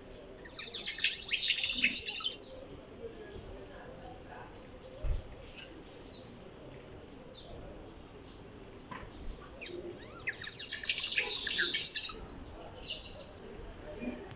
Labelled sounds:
Compact Weaver (Ploceus superciliosus)